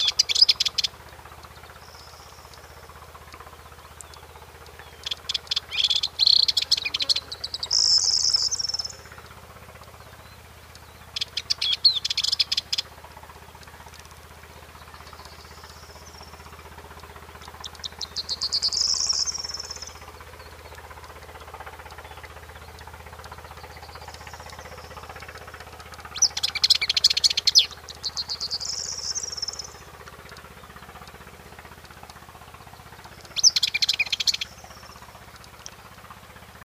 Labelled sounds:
Rüppell's Warbler (Curruca ruppeli)
- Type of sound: song